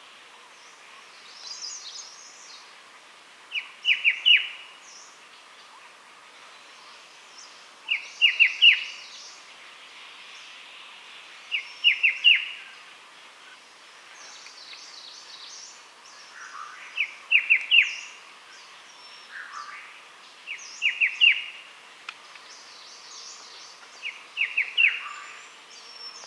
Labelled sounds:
Blyth's Shrike-babbler (Pteruthius aeralatus)
- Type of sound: song